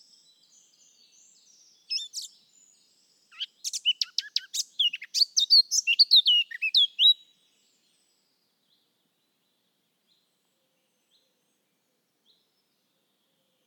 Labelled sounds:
Eurasian Blackcap (Sylvia atricapilla)